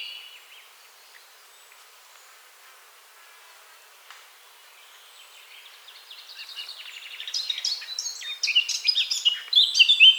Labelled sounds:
Eurasian Blackcap (Sylvia atricapilla)
- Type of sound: song